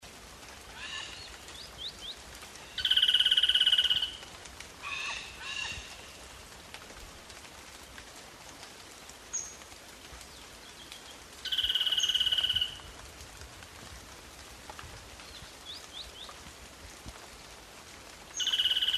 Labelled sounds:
Chusquea Tapaculo (Scytalopus parkeri)
- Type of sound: song
- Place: Ecuador Bosque Protector Cooperativa Jima, Gualaquiza, Morona Santiago, Ecuador
- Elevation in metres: 3000
- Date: 2013-04-16 06:30